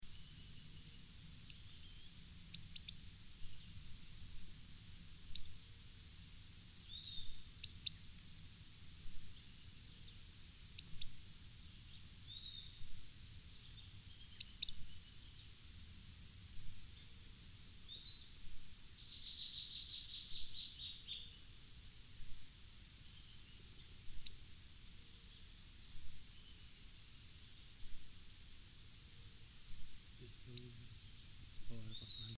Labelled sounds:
White-lored Tyrannulet (Ornithion inerme)
- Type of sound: call
- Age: adult
- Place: Fazenda Rio Vermelho, Rio Bonito, RJ, Brazil
- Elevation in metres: 80
- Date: 2019-10-20 06:58